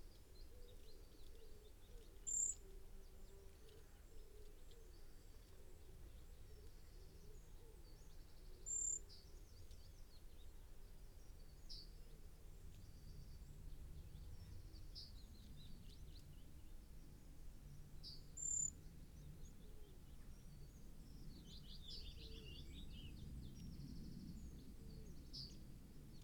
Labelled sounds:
Eurasian Treecreeper (Certhia familiaris)
- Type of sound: call